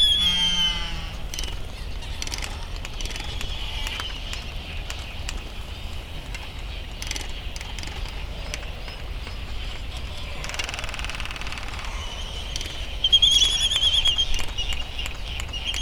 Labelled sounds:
Laysan Albatross (Phoebastria immutabilis)